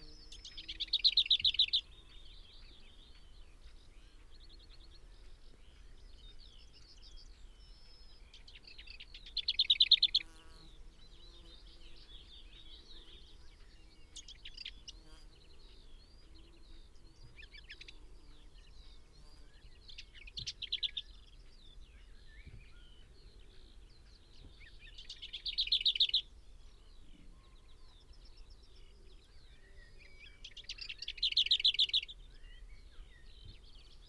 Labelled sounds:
Lesser Whitethroat (Curruca curruca)
- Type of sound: song